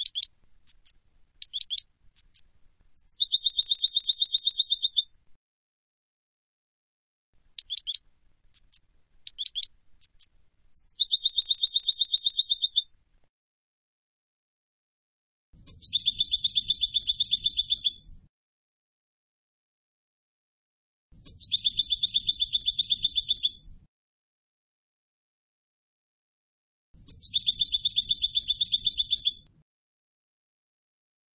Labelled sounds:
European Goldfinch (Carduelis carduelis)
- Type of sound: song